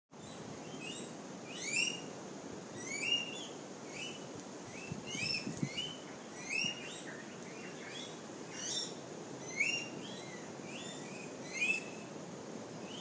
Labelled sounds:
Samoan Starling (Aplonis atrifusca)
- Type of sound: call
- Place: Ofu, Manu'a, United States
- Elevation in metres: 10
- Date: 2015-11-27 16:00
- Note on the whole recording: Closest bird was about 30' from me and 20' up in a tree at the edge of the jungle. There is also a chorus of birds singing/calling (this is not really their 'song' per se but has some similarities) in the background. This sort of thing would happen from time to time where a handful of Samoan Starlings would gather and 'converse' like this for awhile, sometimes 10 minutes or more, before dispersing